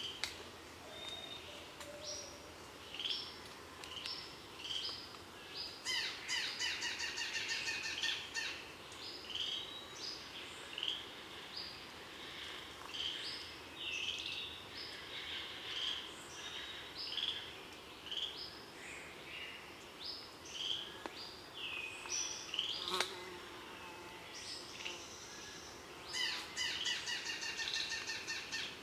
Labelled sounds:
Grey-hooded Flycatcher (Mionectes rufiventris)
- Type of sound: song